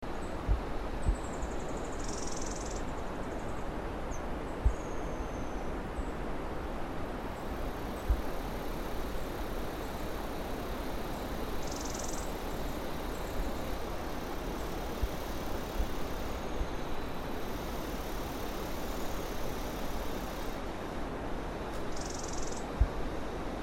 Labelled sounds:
Foothill Stipplethroat (Epinecrophylla spodionota)
- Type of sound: song
- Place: Bombuscaro, Zamora-Chinchipe, Ecuador
- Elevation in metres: 1000
- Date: 2006-10-19 9:30